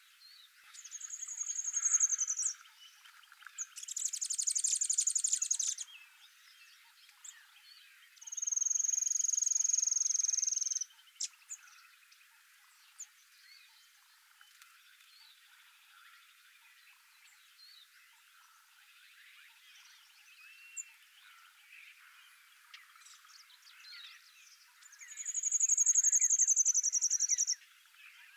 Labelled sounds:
Grey Penduline Tit (Anthoscopus caroli)
- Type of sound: call, song
- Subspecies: rothschildi
- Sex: female, male
- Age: adult
- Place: Ilmunkush (near Konza), Mashuru, Kajiado County, Kenya
- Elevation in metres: 1500
- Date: 2021-11-24 07:30
- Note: A pair foraging in an Erythrina abyssinica